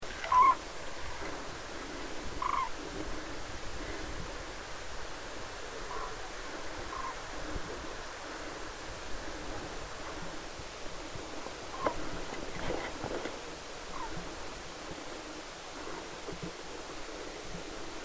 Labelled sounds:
Common Crane (Grus grus)
- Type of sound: call
- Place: Bukowe Berdo, Bieszczady, Poland
- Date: 2012-09-30 16:17
- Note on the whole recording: call of flock passing above Bieszczady Mountains with juv. voices